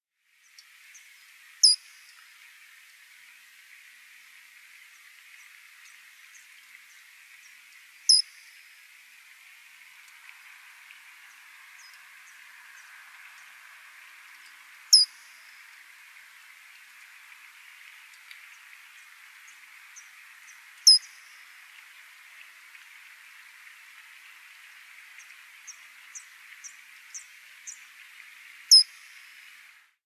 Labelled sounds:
White-bearded Helmetcrest (Oxypogon lindenii)
- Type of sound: song
- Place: Pico El Aguila area, Merida, Venezuela
- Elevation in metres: 4000
- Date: 2007-08-09 09:00
- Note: ID certainty 100%. (Archiv. tape 511 side A track 32 seq. A)